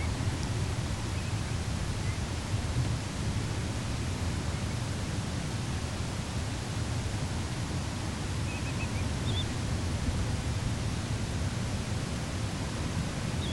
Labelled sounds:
Eurasian Whimbrel (Numenius phaeopus)
- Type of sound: nocturnal flight call